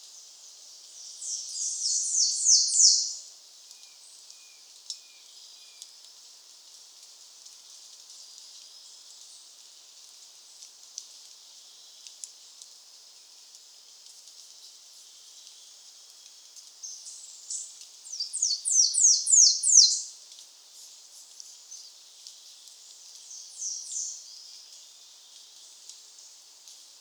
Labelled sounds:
Golden-crowned Warbler (Basileuterus culicivorus)
- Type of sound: song